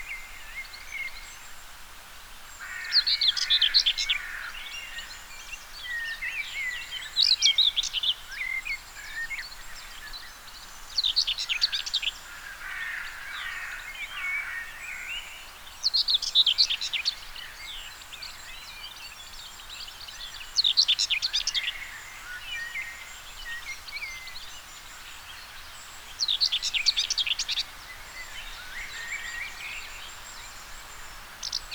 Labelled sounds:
Common Whitethroat (Curruca communis)
- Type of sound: song